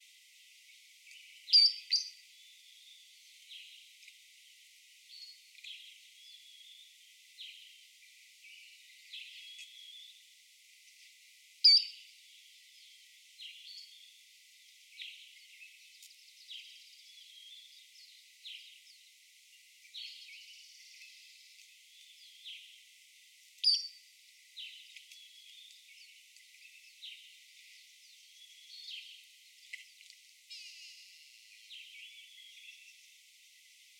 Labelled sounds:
Three-banded Plover (Charadrius tricollaris)
- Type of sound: call
- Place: Hoedspruit, Mopani, Limpopo, South Africa
- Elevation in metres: 550
- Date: 2020-09-07 08:00
- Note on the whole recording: Adult calling in between feeding in the muddy edge of a dam